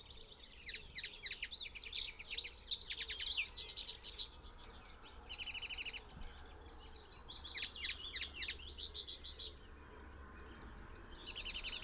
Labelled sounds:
Common Linnet (Linaria cannabina)
- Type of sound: song
- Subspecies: cannabina
- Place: Ryedale District (near West Lutton), North Yorkshire, England, United Kingdom
- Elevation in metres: 100
- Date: 2019-04-20 06:10